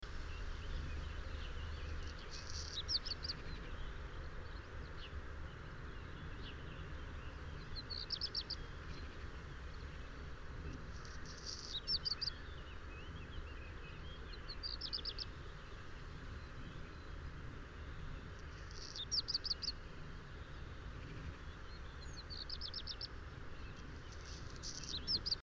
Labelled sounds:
Black Redstart (Phoenicurus ochruros)
- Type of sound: song
- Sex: male
- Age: adult
- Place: The Confluence Park (near Portet-sur-Garonne), Haute-Garonne, Occitanie, France
- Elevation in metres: 150
- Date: 2018-05-08 00:00